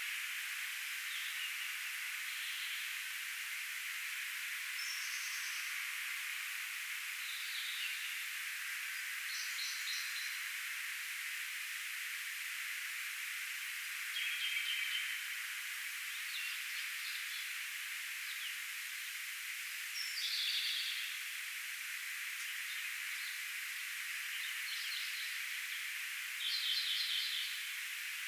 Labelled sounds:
Siberian Blue Robin (Larvivora cyane)
- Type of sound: song